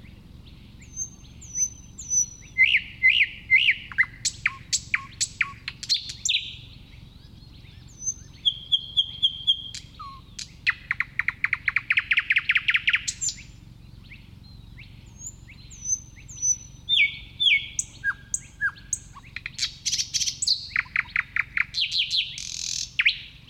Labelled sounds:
Thrush Nightingale (Luscinia luscinia)
- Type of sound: song